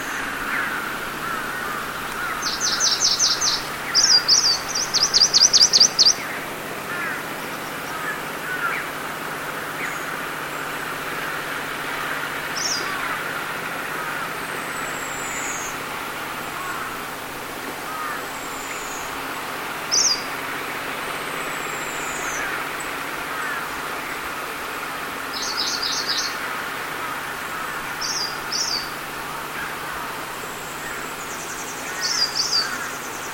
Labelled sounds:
Greenish Warbler (Phylloscopus trochiloides)
- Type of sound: call, song
- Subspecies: obscuratus
- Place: Bei Zha Forest Reserve, Qinghai, China
- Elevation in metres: 4000
- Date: 2014-07-08 09:30